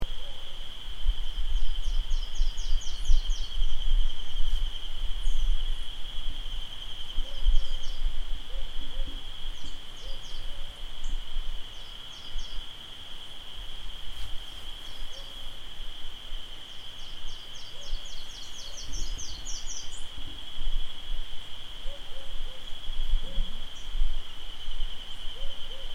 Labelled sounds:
Slate-throated Whitestart (Myioborus miniatus)
- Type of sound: song
- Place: Andes, Heliconia, Antioquia, Colombia
- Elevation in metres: 1900
- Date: 2017-07-02 07:00
- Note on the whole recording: Same pair as XC494291, but 5 minutes later